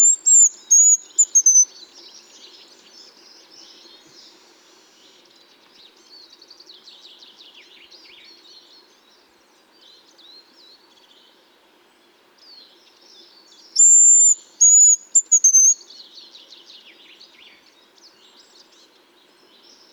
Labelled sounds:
Hazel Grouse (Tetrastes bonasia)
- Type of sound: song